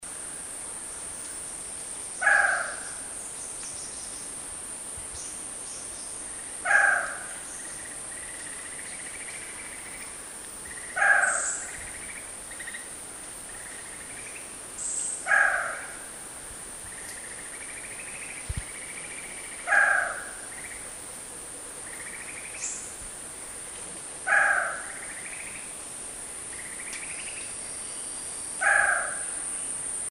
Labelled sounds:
Malayan Banded Pitta (Hydrornis irena)
- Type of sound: call
- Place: Indonesia Way Kambas NP, Lampung, Sumatra, Indonesia
- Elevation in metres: 20
- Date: 2008-07-24